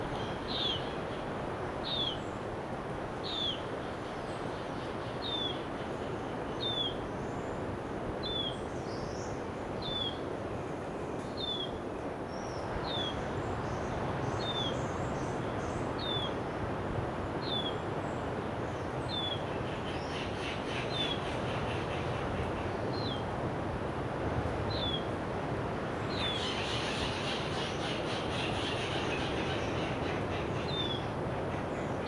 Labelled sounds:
White Tern (Gygis alba)
- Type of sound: begging call, hatchling or nestling
- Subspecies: candida
- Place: Cousin Island Special Reserve, Seychelles
- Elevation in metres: 20
- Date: 2022-02-23 13:00